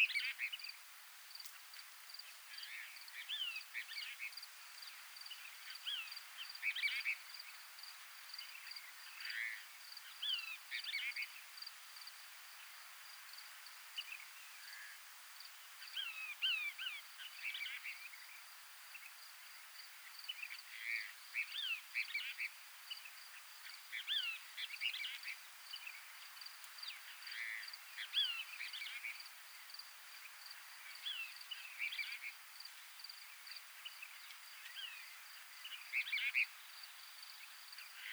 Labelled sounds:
Cassin's Kingbird (Tyrannus vociferans)
- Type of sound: dawn song